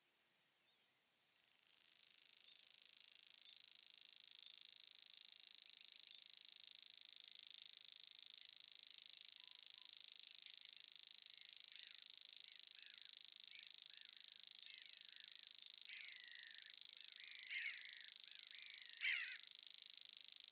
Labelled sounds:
Common Grasshopper Warbler (Locustella naevia)
- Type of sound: song